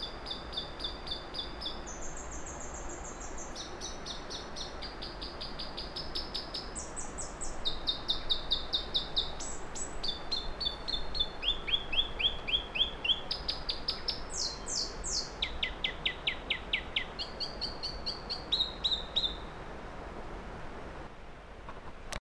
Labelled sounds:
South Island Robin (Petroica australis)
- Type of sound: song